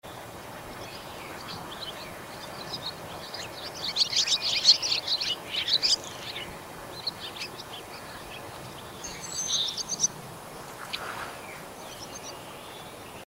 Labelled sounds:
Barn Swallow (Hirundo rustica)
- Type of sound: call, song
- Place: Standifer Gap Marsh, Chattanooga, Tennessee, United States
- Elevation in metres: 200
- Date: 2013-05-26 12:30